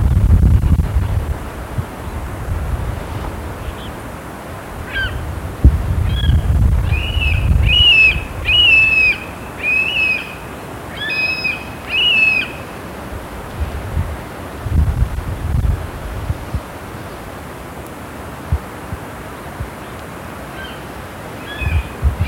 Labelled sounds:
Black-and-chestnut Eagle (Spizaetus isidori)
- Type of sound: begging call